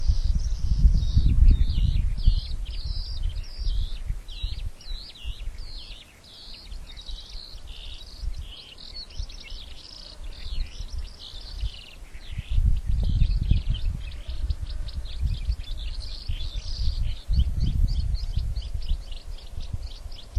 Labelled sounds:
Calandra Lark (Melanocorypha calandra)
- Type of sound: song
- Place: Altamura, Città Metropolitana di Bari, Puglia, Italy
- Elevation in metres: 440
- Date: 2017-05-31 09:30